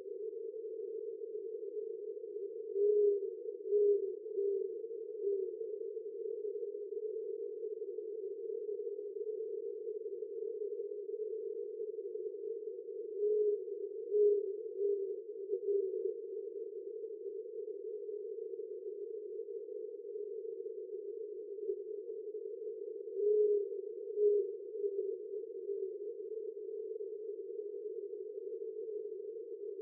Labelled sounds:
Eared Dove (Zenaida auriculata)
- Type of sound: song